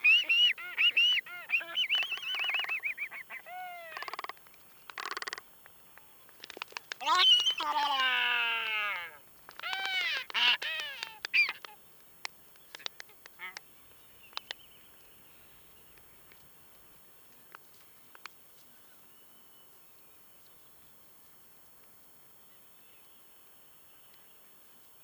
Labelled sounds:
Black-footed Albatross (Phoebastria nigripes)
- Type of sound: call